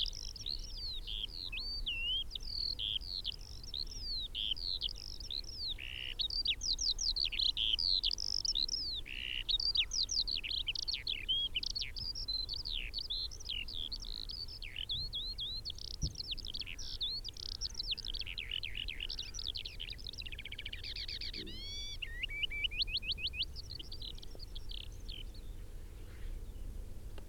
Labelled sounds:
Eurasian Skylark (Alauda arvensis)
- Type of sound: song